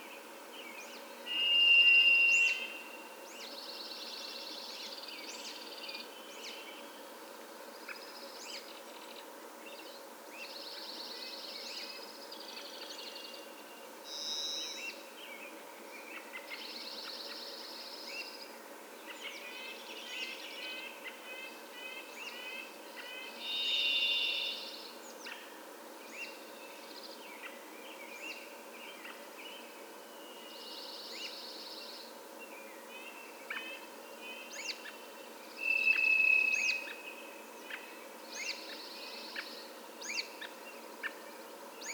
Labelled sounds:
Varied Thrush (Ixoreus naevius)
- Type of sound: song
- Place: Emerald Lake, Canada
- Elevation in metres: 1300
- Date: 2019-04-15 08:00